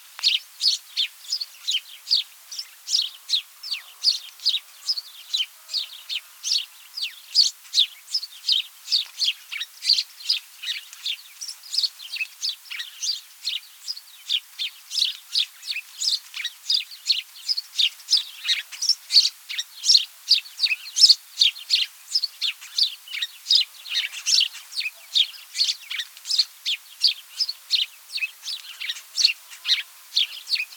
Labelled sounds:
Italian Sparrow (Passer italiae)
- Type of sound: song
- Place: Località Poderone, Magliano in Toscana, Grosseto, Italy
- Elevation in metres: 130
- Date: 2004-03-28
- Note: Song of a male courting a female